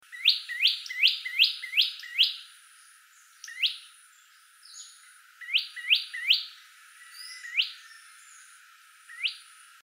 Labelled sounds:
Common Tailorbird (Orthotomus sutorius)
- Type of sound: call, song
- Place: Aldona, North Goa, Goa, India
- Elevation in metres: 0
- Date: 2012-06-14 11:50